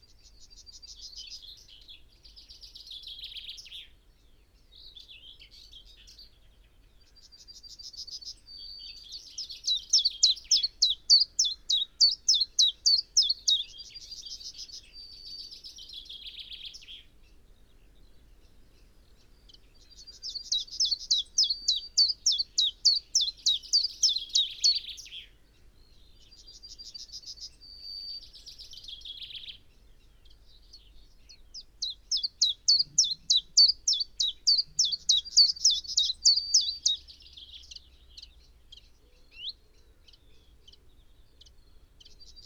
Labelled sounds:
Common Chiffchaff (Phylloscopus collybita)